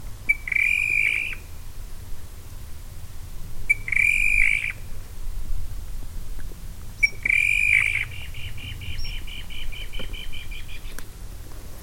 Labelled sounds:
Chachapoya Antpitta (Grallaria gravesi)
- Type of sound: call, song
- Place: Ridge beyond Bosque Unchog, Huanuco, Huánuco Region, Peru
- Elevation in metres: 3900
- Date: 2013-06-24 11:30
- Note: in elfin forest